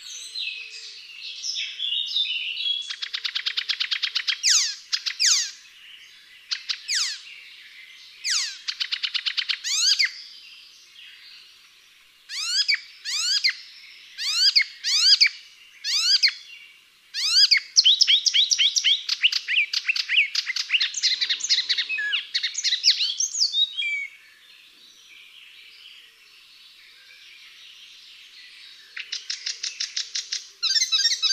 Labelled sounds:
Icterine Warbler (Hippolais icterina)
- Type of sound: song